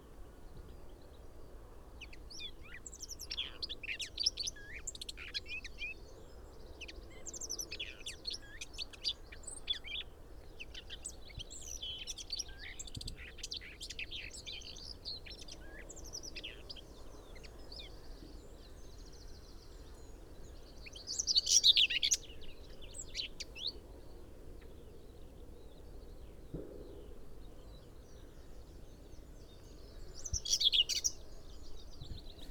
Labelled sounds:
Common Whitethroat (Curruca communis)